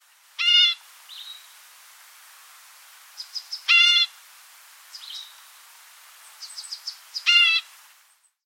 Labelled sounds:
Green-backed Camaroptera (Camaroptera brachyura)
- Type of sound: call
- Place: Near Port Alfred, Eastern Cape, South Africa
- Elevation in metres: 90
- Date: 2018-06-23 09:53
- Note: Calling from a riverine thicket